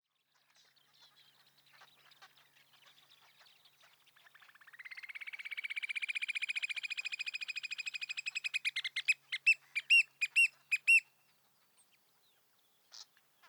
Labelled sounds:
Pied Oystercatcher (Haematopus longirostris)
- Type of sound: call
- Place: Point Wilson, Greater Geelong City, Victoria, Australia
- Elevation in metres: 0
- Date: 2017-10-24 08:00
- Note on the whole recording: Adult Pied Oystercatcher calling on a rock at high tide, 90 minutes after dawn, with approximately 9 more of this species nearby, but no others on it's rock. Head was pointed straight down and neck arched during call. Sex not known. Many other terns, gulls and shorebirds present. Single recording with two calls. Only a high-pass filter was used (>500Hz) to minimize drone of a passing aeroplane. No photo taken. Weather was mild (12C), wind calm, high cloud (6 octas)